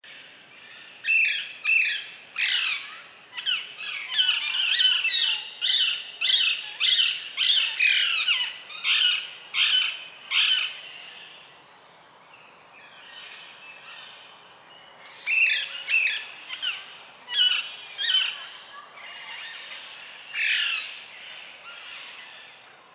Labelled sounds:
Alexandrine Parakeet (Psittacula eupatria)
- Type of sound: call
- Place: Köln, Schlosspark Stammheim, Germany
- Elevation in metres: 50
- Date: 2020-07-09 20:45
- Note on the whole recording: Several birds communicate in huge Plane-trees with nesting sites (natural holes, nesting boxes)